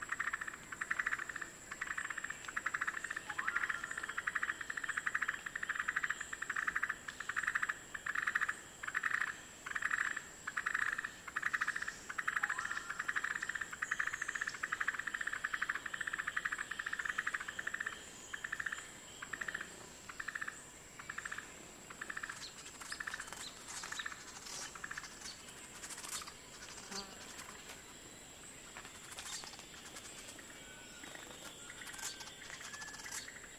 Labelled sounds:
Speckled Tinkerbird (Pogoniulus scolopaceus)
- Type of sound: call, song
- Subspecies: scolopaceus
- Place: Parc National du Banco, Ivory Coast
- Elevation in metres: 30
- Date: 2016-12-19 11:30
- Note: Courtship calls between two birds at the end of the recording. A third one seemed to be involved. Birds in a frenzy, low in the forest